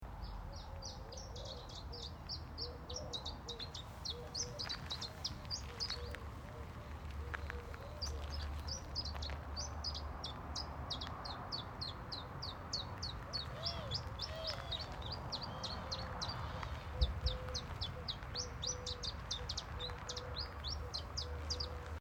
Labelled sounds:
Iberian Chiffchaff (Phylloscopus ibericus)
- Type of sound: song
- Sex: male
- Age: adult
- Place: Fuerteventura (near Costa Calma), Las Palmas, Canarias, Spain
- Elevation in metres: 10
- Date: 2021-03-13 10:30
- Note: This is the first "fully" documented record of this species for the Canary Islands (i.e. song of the bird seen plus picture)